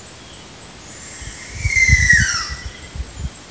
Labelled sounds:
Brown Wood Owl (Strix leptogrammica)
- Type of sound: call
- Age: juvenile
- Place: Karkala, Udupi, Karnataka, India
- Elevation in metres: 150
- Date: 2014-05-28 20:30
- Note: We heard the call on 26th May also. Noted that there was another juvenile which sounded similar